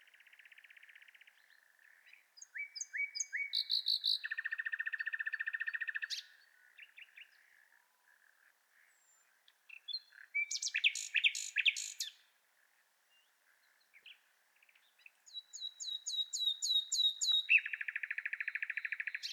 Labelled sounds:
Common Nightingale (Luscinia megarhynchos)
- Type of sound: song